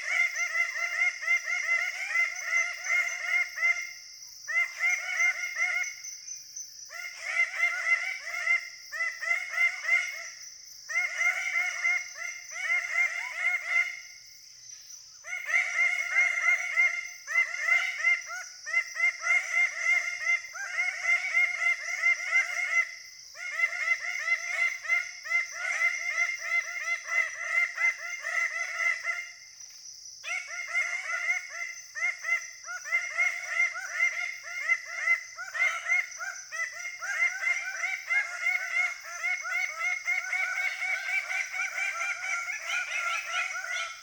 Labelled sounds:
Red Bird-of-paradise (Paradisaea rubra)
- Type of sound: song